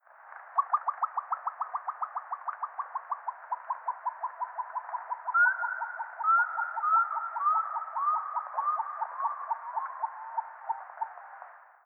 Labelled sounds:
Moustached Turca (Pteroptochos megapodius)
- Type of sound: song
- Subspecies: megapodius
- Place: Quebrada Perro Muerto, Santiago, Región Metropolitana, Chile
- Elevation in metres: 1700
- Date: 2017-07-30 08:30
- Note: The bird was not seen, only recorded